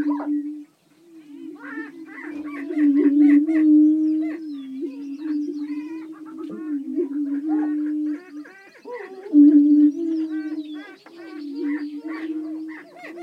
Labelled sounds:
Greater Prairie Chicken (Tympanuchus cupido)
- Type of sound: song